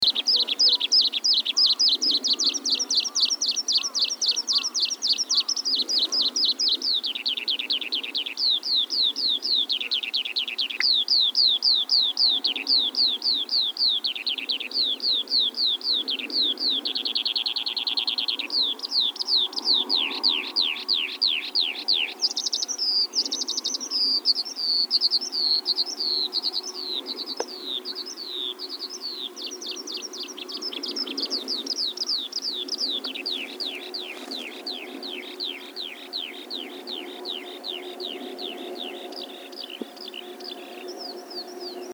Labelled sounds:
Eurasian Skylark (Alauda arvensis)
- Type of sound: flight call, song
- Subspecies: japonica
- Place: Lake Furen (site 4) Hokkaido, Japan
- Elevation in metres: 0
- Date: 2013-06-23 05:52
- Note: Portion of the aerial display flight, made high above the ground (>150m)